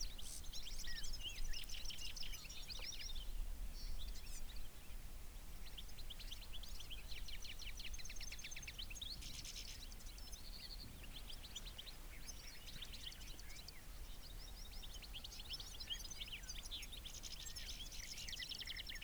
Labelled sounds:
European Goldfinch (Carduelis carduelis)
- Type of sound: song